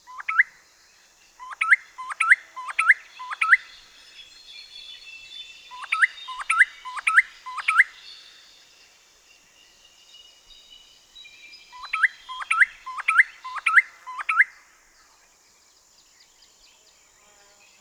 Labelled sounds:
Spotted Wren (Campylorhynchus gularis)
- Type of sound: song